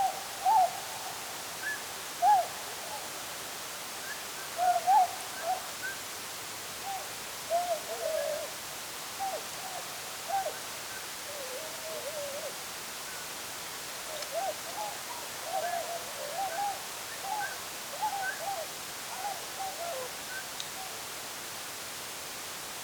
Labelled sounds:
Tundra Swan (Cygnus columbianus)
- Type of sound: nocturnal flight call